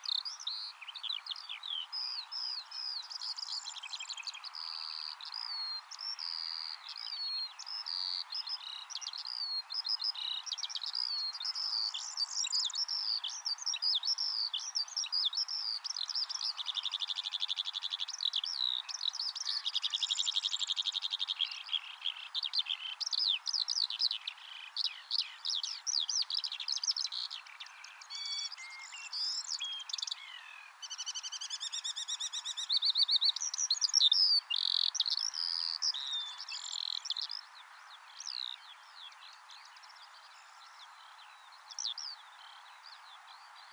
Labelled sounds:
Eurasian Skylark (Alauda arvensis)
- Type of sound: song